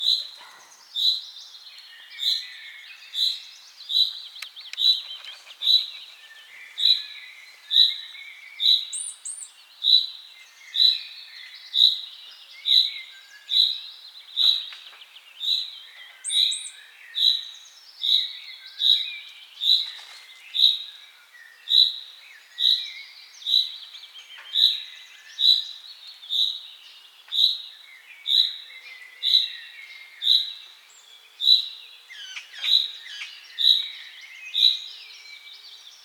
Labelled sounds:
Common Chaffinch (Fringilla coelebs)
- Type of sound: call
- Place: Falsterbo, Fyrvägen-midt, Sweden
- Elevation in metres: 8
- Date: 2011-05-26 05:31
- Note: And it did rain but several hours later